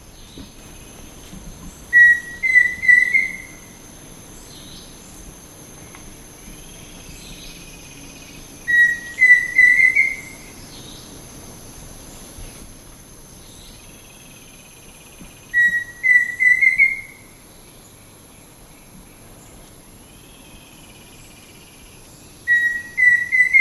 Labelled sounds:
Pheasant Cuckoo (Dromococcyx phasianellus)
- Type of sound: song